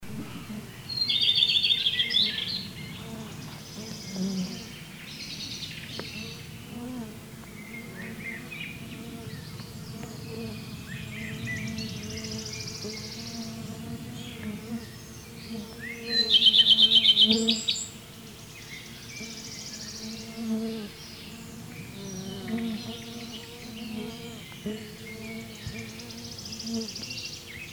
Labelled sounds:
Common Redstart (Phoenicurus phoenicurus)
- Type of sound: song
- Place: Hallands Väderö, Sweden
- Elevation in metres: 5
- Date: 2010-05-28 06:10